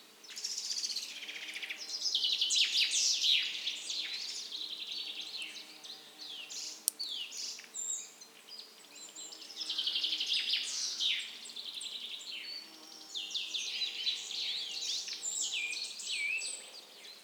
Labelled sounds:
Common Chaffinch (Fringilla coelebs)
- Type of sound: song